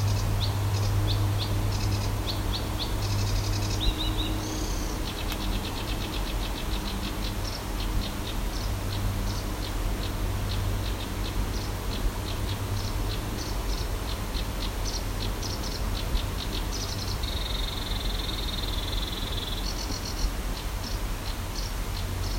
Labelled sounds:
Sedge Warbler (Acrocephalus schoenobaenus)
- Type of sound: song